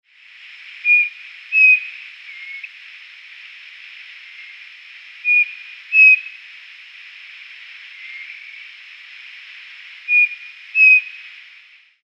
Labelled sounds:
Striped Cuckoo (Tapera naevia)
- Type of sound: song
- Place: Establecimiento Los Picasos, Tres Marias, Formosa, Argentina
- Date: 2005-12-01